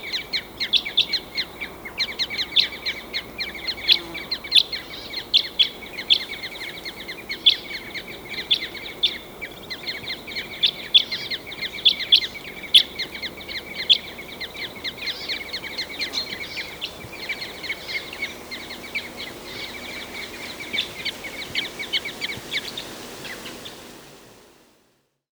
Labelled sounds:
Red Crossbill (Loxia curvirostra)